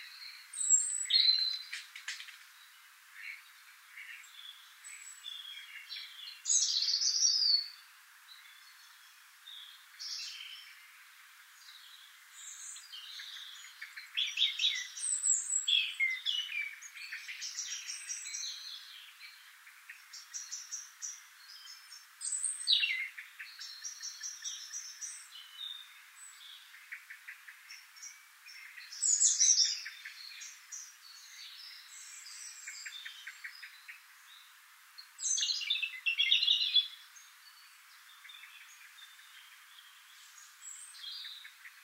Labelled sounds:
European Robin (Erithacus rubecula)
- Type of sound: song